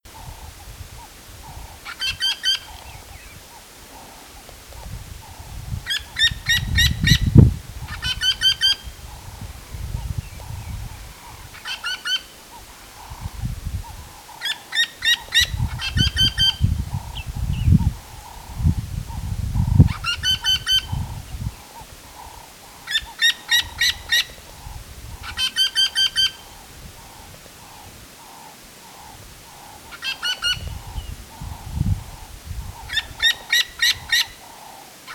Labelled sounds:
Red-throated Wryneck (Jynx ruficollis)
- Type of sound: call
- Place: Grahamstown, Western District, Eastern Cape, South Africa
- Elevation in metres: 460
- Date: 2015-06-06 11:00
- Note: Calls given in duet between two birds from elevated perches above typical karooid habitat